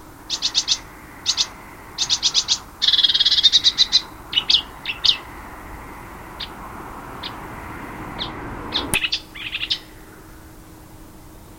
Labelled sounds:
Marsh Warbler (Acrocephalus palustris)
- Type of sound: song